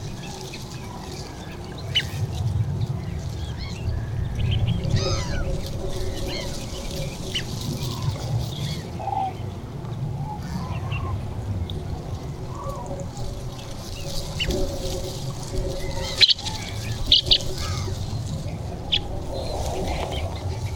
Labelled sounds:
Pectoral Sandpiper (Calidris melanotos)
- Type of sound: call, flight call
- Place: Mörbylånga Municipality, Kalmar County, Sweden
- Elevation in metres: 0
- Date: 2022-09-26 12:30